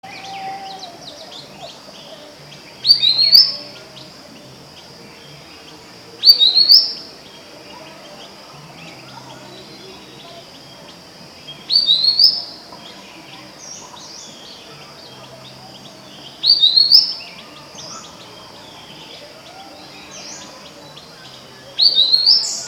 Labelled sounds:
Grey-headed Canary-flycatcher (Culicicapa ceylonensis)
- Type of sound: full song
- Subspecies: calochrysea
- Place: Tatkon, Yamethin, Naypyidaw Union Territory, Myanmar
- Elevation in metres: 600
- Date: 2015-10-19 07:00